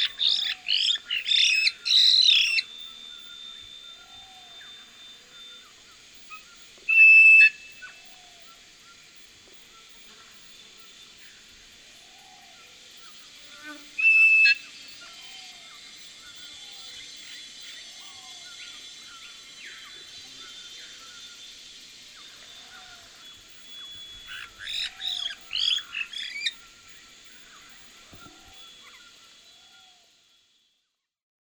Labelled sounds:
White-bellied Parrot (Pionites leucogaster)
- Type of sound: call